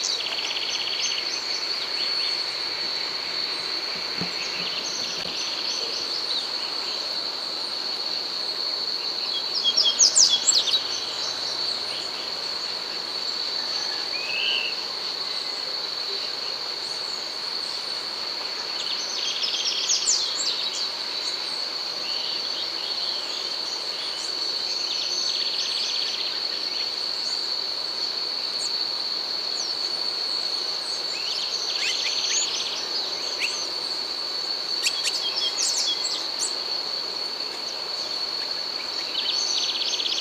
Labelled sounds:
Yellow-bellied Seedeater (Sporophila nigricollis)
- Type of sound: song